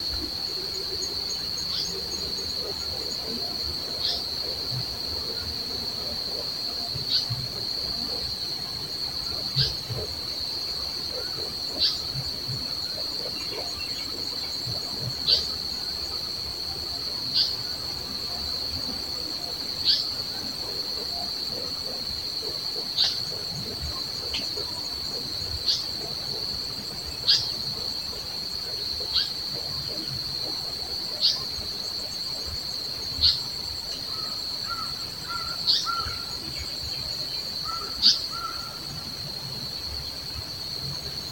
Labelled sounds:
Indian Paradise Flycatcher (Terpsiphone paradisi)
- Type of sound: call
- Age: adult
- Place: Bodinayakanur, Theni, Tamil Nadu, India
- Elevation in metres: 360
- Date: 2021-04-09 18:00